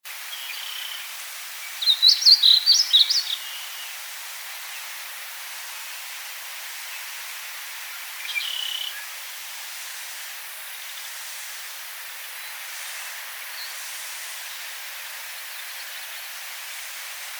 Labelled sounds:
Painted Bunting (Passerina ciris)
- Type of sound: song
- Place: Cameron, Cameron Par., Louisiana, United States
- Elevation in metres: 0
- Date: 1996-04-27